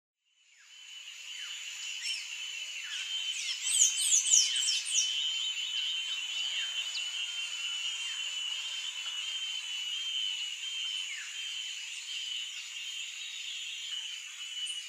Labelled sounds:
Blue-grey Tanager (Thraupis episcopus)
- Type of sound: call, song
- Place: Reserva Natural la Primavera, Ibagué, Tolima, Colombia
- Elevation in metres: 1100
- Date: 2017-06-09 12:13